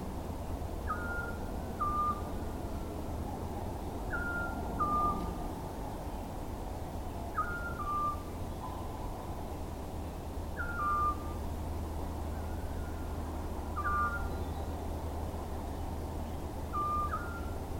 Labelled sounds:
Eurasian Scops Owl (Otus scops)
- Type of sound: song